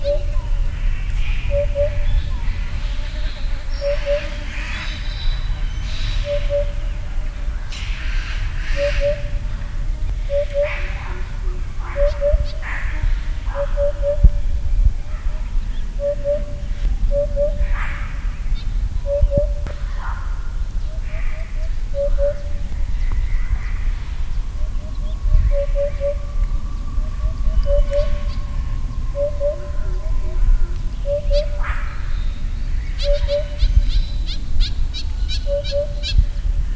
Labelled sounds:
Eurasian Hoopoe (Upupa epops)
- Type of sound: call
- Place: Tambon Ban Mai, Amphoe Khon Buri, Chang Wat Nakhon Ratchasima, Thailand
- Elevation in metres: 260
- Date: 2015-02-21 07:30
- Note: Indian Rollers making a lot of racket in the background